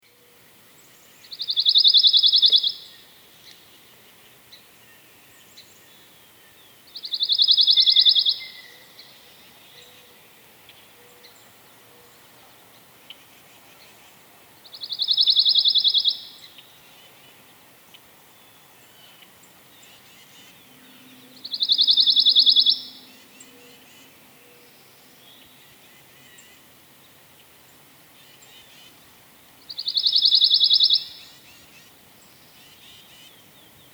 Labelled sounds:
Pine Warbler (Setophaga pinus)
- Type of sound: song
- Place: Lancy Brook Wetlands Brookline / Mason, Hillsborough County, New Hampshire, United States
- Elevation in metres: 110
- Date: 2020-04-25 10:00